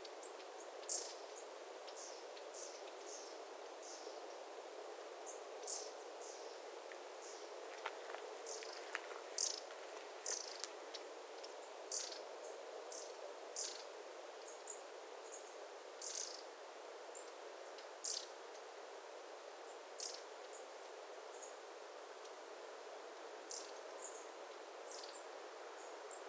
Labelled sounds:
Long-tailed Tit (Aegithalos caudatus)
- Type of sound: call